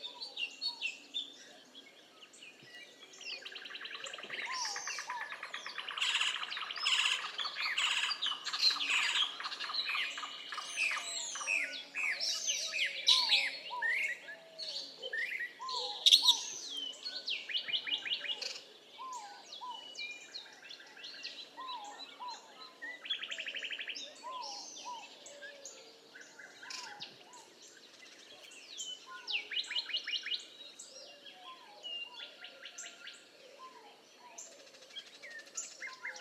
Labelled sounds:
Yellow-billed Cuckoo (Coccyzus americanus)
- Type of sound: call